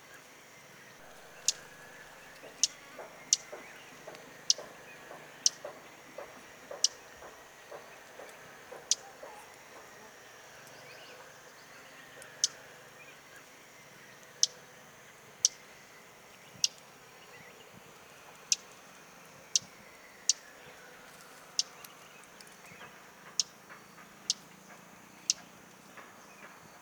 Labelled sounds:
Dusky Warbler (Phylloscopus fuscatus)
- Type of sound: call
- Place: Chiang Dao paddies, Thailand
- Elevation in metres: 390
- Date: 2016-02-27 14:09